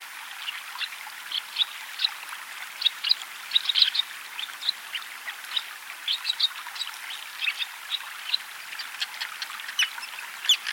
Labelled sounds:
Purple Sandpiper (Calidris maritima)
- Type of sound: call
- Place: Hotellneset, Longyearbyen, Norway
- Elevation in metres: 10
- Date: 2012-08-12 14:00
- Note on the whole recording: Feeding of several birds along a small stream